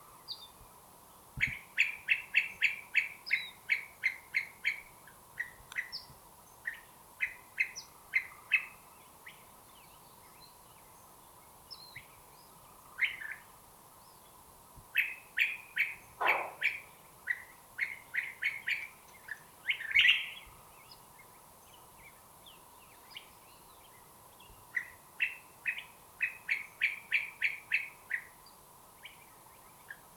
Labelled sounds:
Brown-crested Flycatcher (Myiarchus tyrannulus)
- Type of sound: call